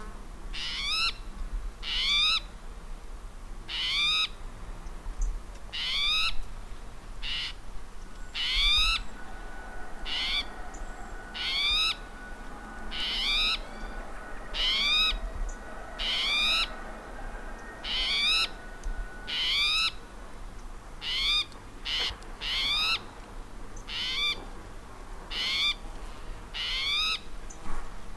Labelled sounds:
Spotted Towhee (Pipilo maculatus)
- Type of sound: call